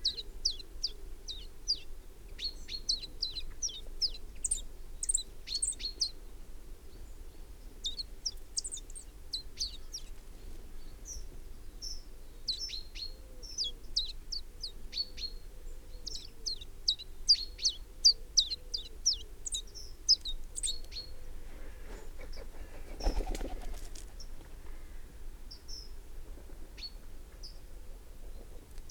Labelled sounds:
Common Chiffchaff (Phylloscopus collybita)